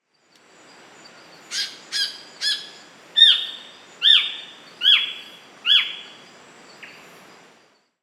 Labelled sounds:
Yellow-spotted Honeyeater (Meliphaga notata)
- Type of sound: call, song
- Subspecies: notata
- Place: Cook's Hut Camping Area, Iron Range National Park, Queensland, Australia
- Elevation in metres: 40
- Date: 2018-08-29 07:00